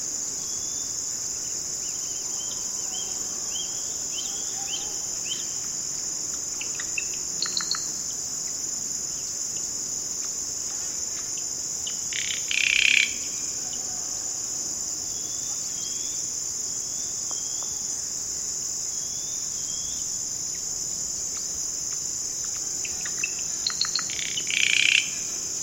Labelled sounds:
Hair-crested Drongo (Dicrurus hottentottus)
- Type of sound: call
- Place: Tambun, West Dumoga, North Sulawesi, Indonesia
- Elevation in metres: 160
- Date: 2013-09-22 09:30